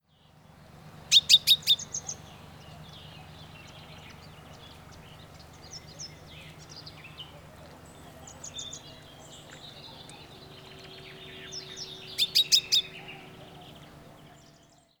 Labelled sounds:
Common Chaffinch (Fringilla coelebs)
- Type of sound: call
- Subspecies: moreletti
- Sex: male
- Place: Azores, Portugal
- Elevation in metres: 260
- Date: 2015-07-06 19:00